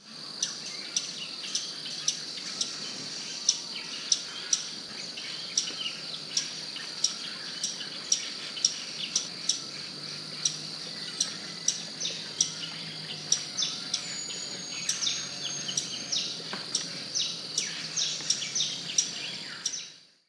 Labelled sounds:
Plain Flowerpecker (Dicaeum minullum)
- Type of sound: call
- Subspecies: olivaceum
- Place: Thikhong Substation, Thung Yai Naresuan Wildlife Sanctuary, Thailand
- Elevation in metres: 800
- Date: 2017-12-09 07:30